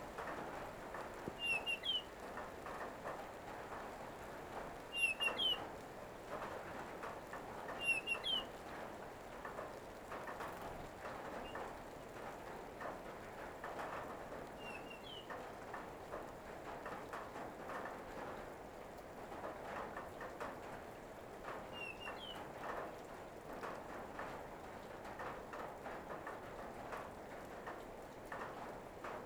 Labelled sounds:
Grey-headed Bullfinch (Pyrrhula erythaca)
- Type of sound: song
- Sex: male
- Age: adult
- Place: YunNan-LaoJun Mountain, China
- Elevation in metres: 3800
- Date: 2023-08-06 16:02
- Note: In the rain, on the LaoJun Mountain, 3800m